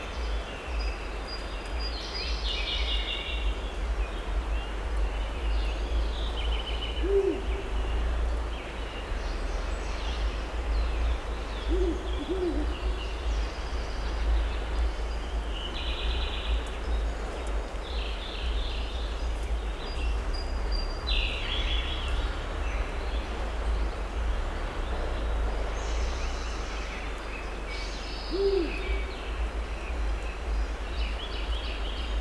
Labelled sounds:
Ural Owl (Strix uralensis)